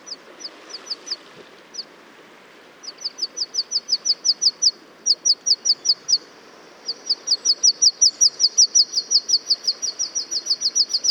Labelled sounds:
European Rock Pipit (Anthus petrosus)
- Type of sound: song